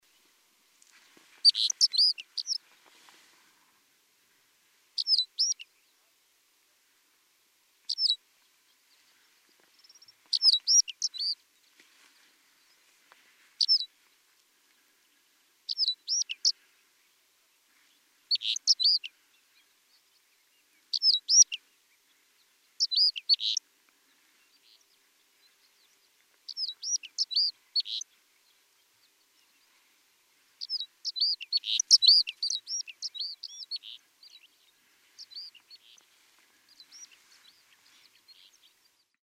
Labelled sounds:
White-rumped Snowfinch (Onychostruthus taczanowskii)
- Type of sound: song
- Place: Er La pass, Qinghai, China
- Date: 2019-07-11 08:30